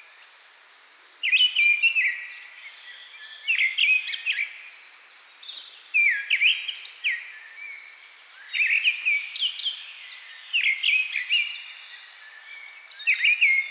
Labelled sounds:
Mistle Thrush (Turdus viscivorus)
- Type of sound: song